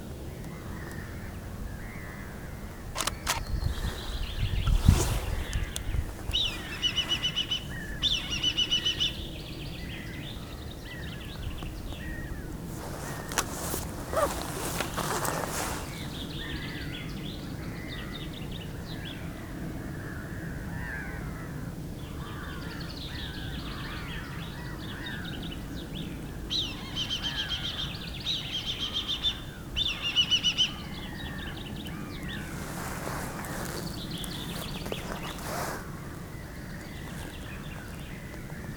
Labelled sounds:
Black Kite (Milvus migrans)
- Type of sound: flight call